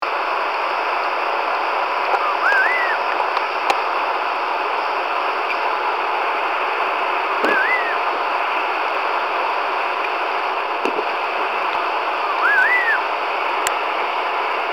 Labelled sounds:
Assam Laughingthrush (Trochalopteron chrysopterum)
- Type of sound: call
- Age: adult
- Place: Falam (near Rihkhawdar), Falam, Chin State, Myanmar
- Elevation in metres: 1000
- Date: 2018-01-25 17:00